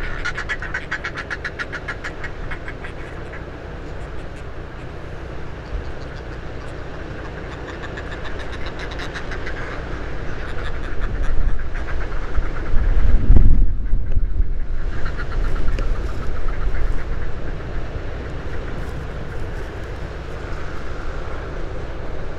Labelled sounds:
Northern Fulmar (Fulmarus glacialis)
- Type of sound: call